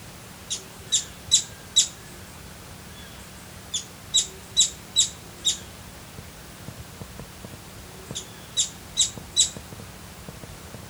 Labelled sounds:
Streak-capped Treehunter (Thripadectes virgaticeps)
- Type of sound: song